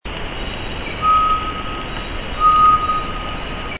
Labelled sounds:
Solitary Tinamou (Tinamus solitarius)
- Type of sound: call
- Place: Cupido & Refugio Farm, Linhares, state of Espírito Santo, SE Brazil., Brazil
- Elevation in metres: 80
- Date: 2010-06-16 17:24